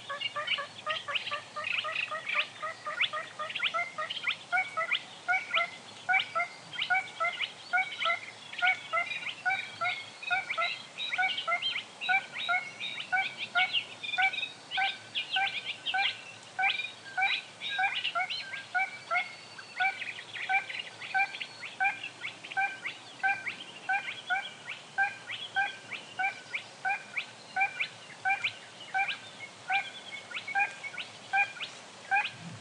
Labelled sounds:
Little Crake (Zapornia parva)
- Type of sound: song